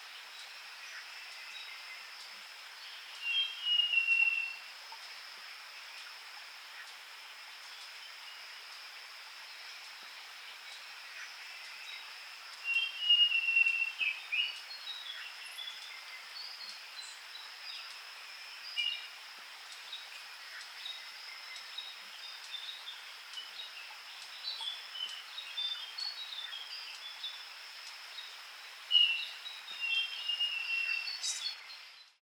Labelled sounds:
Grey-throated Tit-Flycatcher (Myioparus griseigularis)
- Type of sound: song